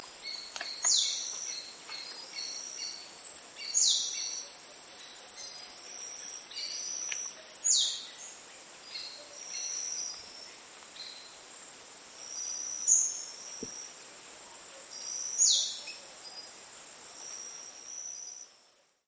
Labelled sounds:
Fulvous Shrike-Tanager (Lanio fulvus)
- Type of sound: song
- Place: Roura, Beauséjour, French Guiana
- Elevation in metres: 110
- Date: 2019-09-15 10:30